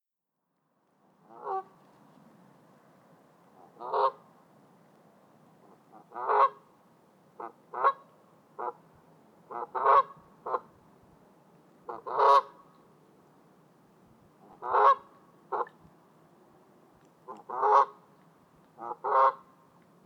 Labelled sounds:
Canada Goose (Branta canadensis)
- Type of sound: call
- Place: Baldeneysee, Essen, Nordrhein-Westfalen, Germany
- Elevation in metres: 60
- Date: 2015-03-07 22:00